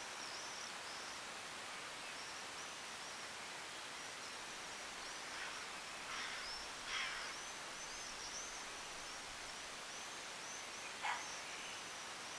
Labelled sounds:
Common Swift (Apus apus)